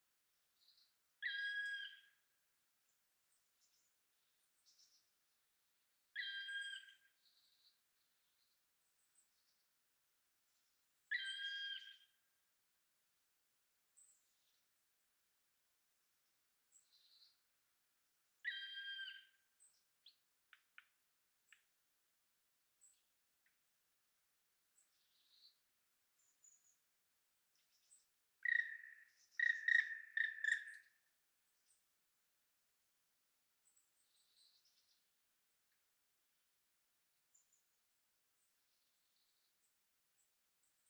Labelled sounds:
Black Woodpecker (Dryocopus martius)